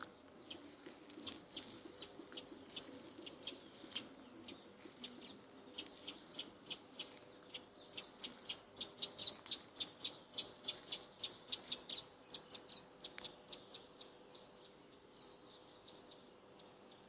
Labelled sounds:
Baya Weaver (Ploceus philippinus)
- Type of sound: song
- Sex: male
- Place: Bhusawal, Jalgaon, Maharashtra, India
- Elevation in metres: 220
- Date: 2016-10-05